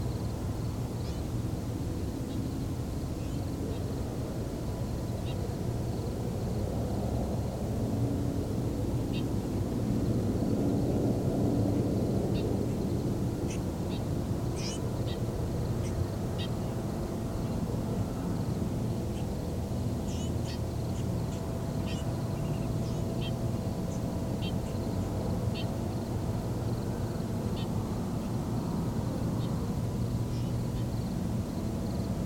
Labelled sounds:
Trumpeter Finch (Bucanetes githagineus)
- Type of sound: call, flight call, nocturnal flight call
- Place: Province de Boulemane, Fès-Meknès, Morocco
- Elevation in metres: 950
- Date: 2020-05-02 01:00